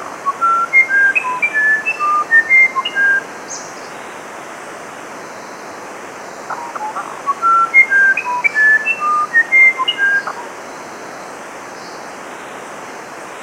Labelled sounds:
Musician Wren (Cyphorhinus arada)
- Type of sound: song